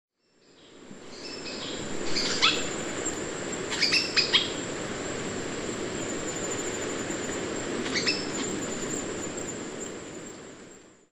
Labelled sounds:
Rarotonga Monarch (Pomarea dimidiata)
- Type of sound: call
- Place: Coastal Rainforest, Lake Te Roto area, Atiu, Cook Islands, New Zealand
- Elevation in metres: 20
- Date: 2012-07-30 16:41
- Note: Brown (= immature) birds moving about in mid strata of coastal rainforest. Recording equipment: Telinga Pro 7 Stereo Dat Mic, Sound devices 702